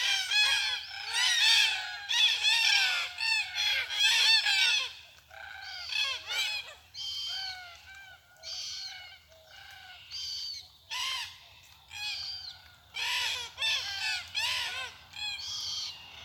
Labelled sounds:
Red-tailed Black Cockatoo (Calyptorhynchus banksii)
- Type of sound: call